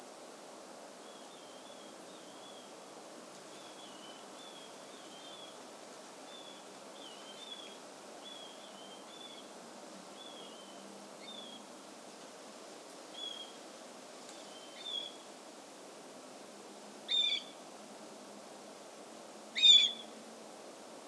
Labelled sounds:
Grey Plover (Pluvialis squatarola)
- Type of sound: call, flight call, nocturnal flight call
- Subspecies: squatarola
- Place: Knott End-on-Sea, Fylde, Lancashire, England, United Kingdom
- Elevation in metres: 0
- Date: 2018-11-11 02:39